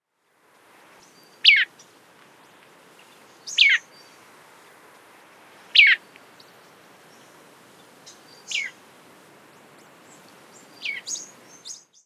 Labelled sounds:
White-breasted Robin (Quoyornis georgianus)
- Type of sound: call
- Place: Cheynes Beach Caravan Park, Western Australia, Australia
- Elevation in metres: 30
- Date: 2017-07-27 07:30